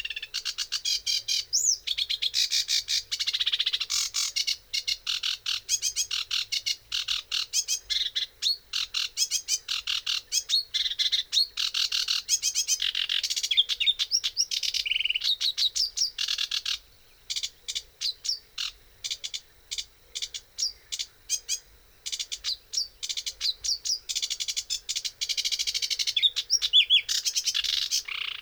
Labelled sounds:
Sedge Warbler (Acrocephalus schoenobaenus)
- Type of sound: song